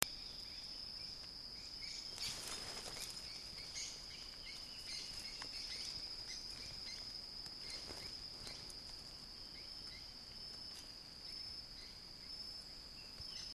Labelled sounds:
Saffron-headed Parrot (Pyrilia pyrilia)
- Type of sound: flight call
- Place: Santa Cecilia, Serrania de San Lucas, Colombia
- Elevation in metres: 1550
- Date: 2010-01-07 07:30
- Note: 2-3 birds flying over primary forest